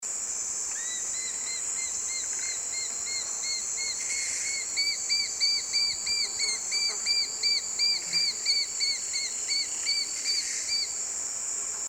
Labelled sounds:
Bat Falcon (Falco rufigularis)
- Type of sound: flight call
- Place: Orellana: Ñoneno, Río Shiripuno, Ecuador
- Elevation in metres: 245
- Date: 2001-10-07